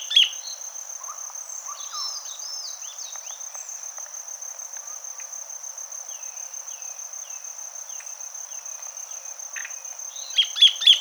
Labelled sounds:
Orange-breasted Thornbird (Phacellodomus ferrugineigula)
- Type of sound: song